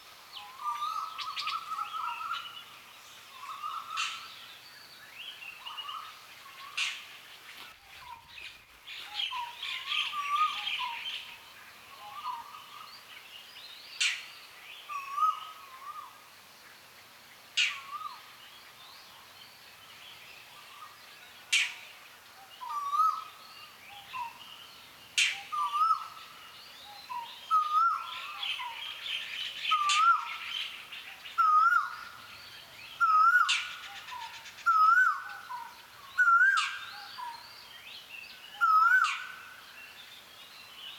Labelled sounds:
Asian Koel (Eudynamys scolopaceus)
- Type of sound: song
- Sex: male
- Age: adult
- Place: Kaeng Krachan. Nana Resort and adjacent farmland, Thailand
- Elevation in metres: 60
- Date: 2023-02-14 08:22